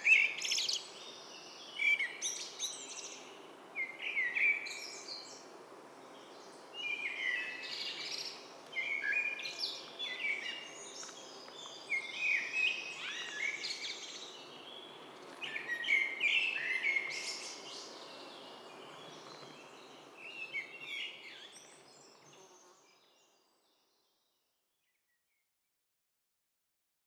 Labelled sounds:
Common Blackbird (Turdus merula)
- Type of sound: song